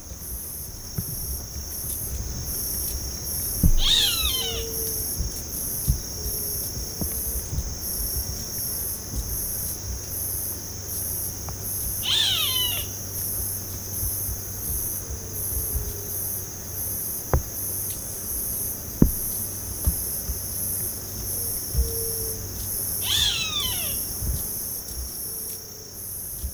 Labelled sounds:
Roadside Hawk (Rupornis magnirostris)
- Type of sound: call
- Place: Victoria, Entre Ríos, Argentina
- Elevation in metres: 10
- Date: 2021-04-02 11:00